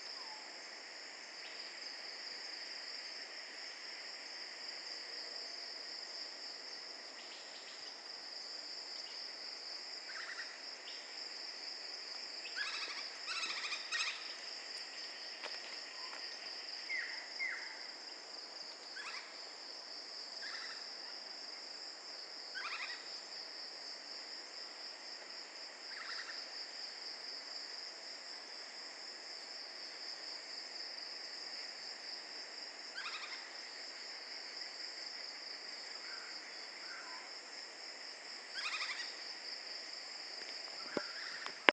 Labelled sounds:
Great Slaty Woodpecker (Mulleripicus pulverulentus)
- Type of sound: call